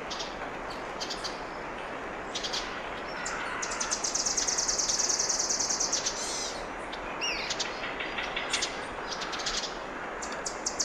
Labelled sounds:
Golden-hooded Tanager (Stilpnia larvata)